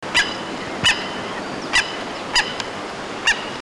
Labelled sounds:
Andean Gull (Chroicocephalus serranus)
- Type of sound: call
- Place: Huacarpay lake and wetlands - Cusco, Peru
- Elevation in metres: 3080
- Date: 2008-02-03 11:00